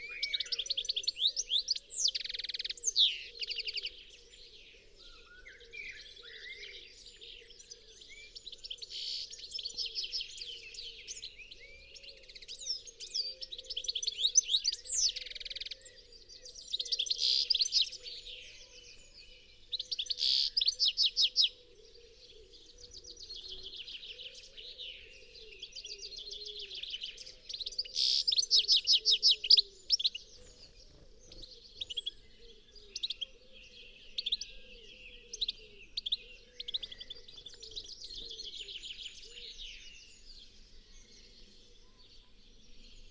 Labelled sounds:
European Goldfinch (Carduelis carduelis)
- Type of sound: song